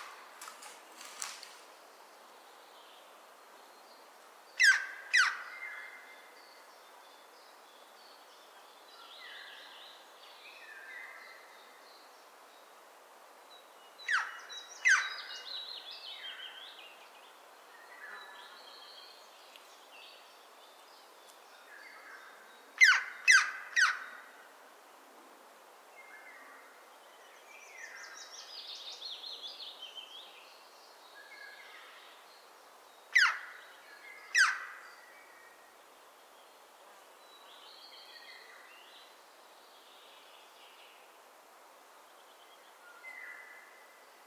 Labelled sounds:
European Green Woodpecker (Picus viridis)
- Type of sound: begging call